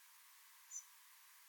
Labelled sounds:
European Robin (Erithacus rubecula)
- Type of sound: nocturnal flight call
- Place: Nijmegen, Nijmegen, Gelderland, Netherlands
- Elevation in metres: 30
- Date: 2020-06-07 23:45